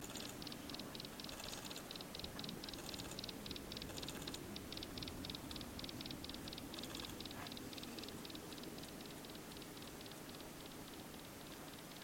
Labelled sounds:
Oriental Plover (Charadrius veredus)
- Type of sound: call, flight call
- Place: Bulgan, Ömnögovi, Mongolia
- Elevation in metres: 1400
- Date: 2017-05-22 05:00